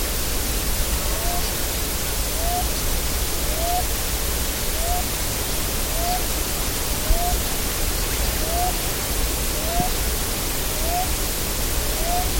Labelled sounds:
Common Ground Dove (Columbina passerina)
- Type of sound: song